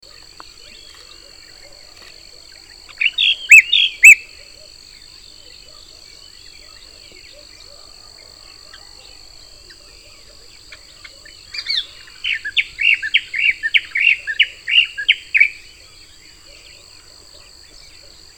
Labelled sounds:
Bronzed Drongo (Dicrurus aeneus)
- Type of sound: call, song
- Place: Cotarli, Sanguem, South Goa, Goa, India
- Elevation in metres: 20
- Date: 2014-11-09 08:00